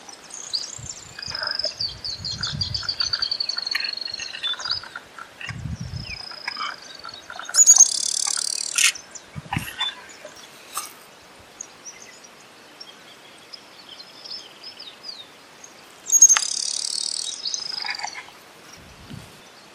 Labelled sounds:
Tufted Tit-Spinetail (Leptasthenura platensis)
- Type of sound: song
- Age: adult
- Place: Parque Estadual do Esphinillo Barra do Quaraí, Brazil
- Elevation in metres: 70
- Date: 2021-11-03 10:10